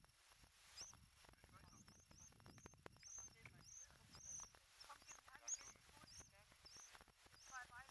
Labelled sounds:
Water Pipit (Anthus spinoletta)
- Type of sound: flight call
- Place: Gemeinde Silz (near Silz), Imst, Tirol, Austria
- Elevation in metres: 2000
- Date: 2019-07-21 11:00
- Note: Hello, I am quite sure, this is Anthus spinoletta - but maybe someone can check it again. Thanks a lot, Anna